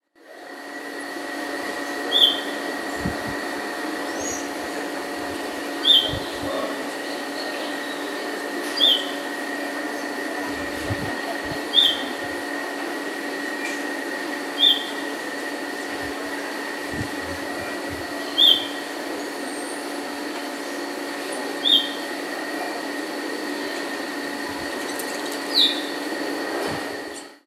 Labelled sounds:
Piratic Flycatcher (Legatus leucophaius)
- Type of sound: song
- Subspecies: leucophaius
- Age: adult
- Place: Ibagué, Tolima, Universidad del Tolima, Colombia
- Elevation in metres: 1200
- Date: 2019-09-05 07:15